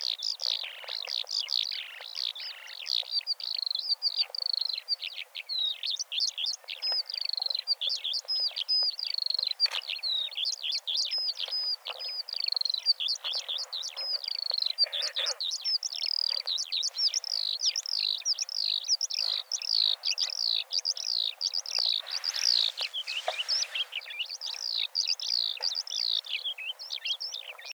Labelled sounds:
Oriental Skylark (Alauda gulgula)
- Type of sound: flight song